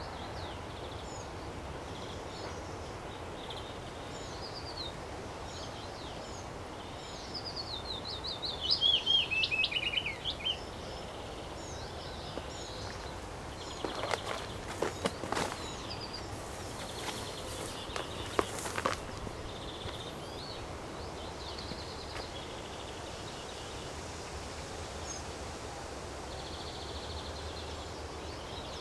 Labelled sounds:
Willow Warbler (Phylloscopus trochilus)